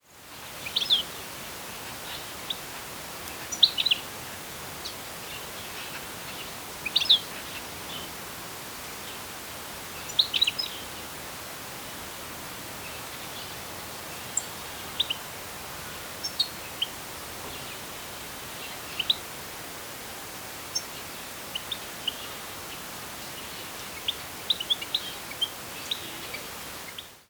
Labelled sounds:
European Goldfinch (Carduelis carduelis)
- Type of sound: call
- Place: Conceição de Tavira, Tavira, Faro, Portugal
- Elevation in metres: 10
- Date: 2019-12-31 15:44
- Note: Recorder: Zoom H1n. Windscreen: Zoom WSU-1 Editing: Audacity (High-pass filter 1250Hz/6dB, sound normalized to -3dB)